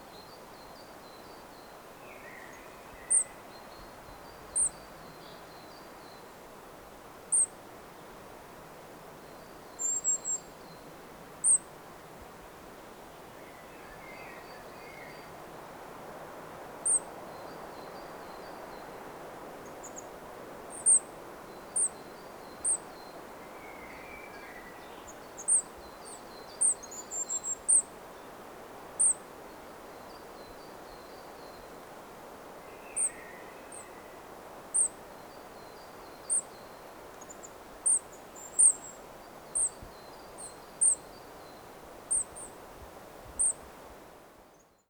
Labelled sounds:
Common Firecrest (Regulus ignicapilla)
- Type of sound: begging call